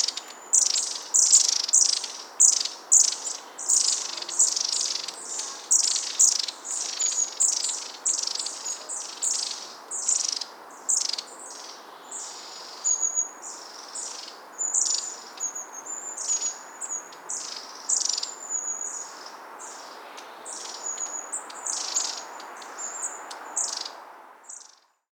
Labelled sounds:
Long-tailed Tit (Aegithalos caudatus)
- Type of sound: call